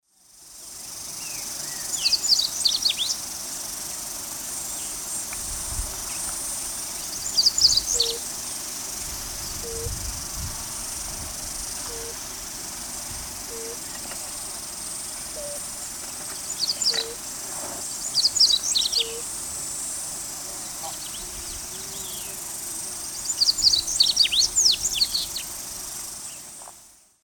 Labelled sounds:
Yellow-bellied Seedeater (Sporophila nigricollis)
- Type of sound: song
- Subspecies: inconspicua
- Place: Zamora-Chinchipe: SE Zumba: turnoff to Chito on La Chonta - El Chorro road, Ecuador
- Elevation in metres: 1150